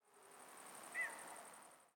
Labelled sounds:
Little Bittern (Ixobrychus minutus)
- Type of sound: nocturnal flight call
- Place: Gmina Pabianice (near Pabianice), Powiat pabianicki, Łódzkie, Poland
- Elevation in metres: 190
- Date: 2022-07-20 23:34